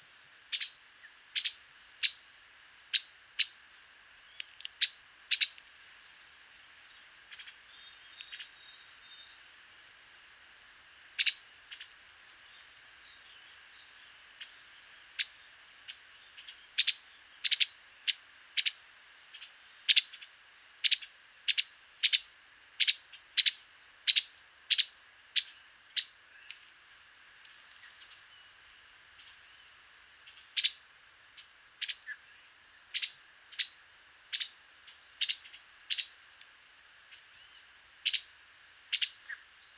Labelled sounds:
Orchard Oriole (Icterus spurius)
- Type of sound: call
- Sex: male
- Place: ASHRAM PUERTO ESCONDIDO, El Tomatal Santa María Colotepec, Oaxaca, Mexico
- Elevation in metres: 10
- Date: 2021-11-29 08:30